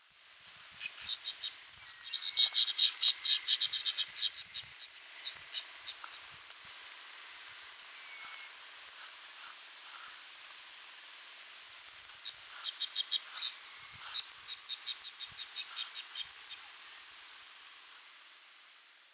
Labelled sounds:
Egyptian Plover (Pluvianus aegyptius)
- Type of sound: call
- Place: Kollo, Tillabéri, Niger
- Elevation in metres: 180
- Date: 2018-06-30 10:00
- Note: One or two birds calling from a sandbank on opposite side of the river, fairly distant